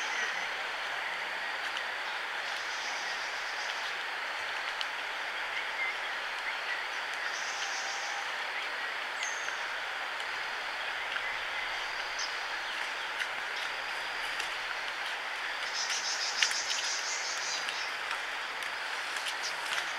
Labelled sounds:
Blue Bird-of-paradise (Paradisaea rudolphi)
- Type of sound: song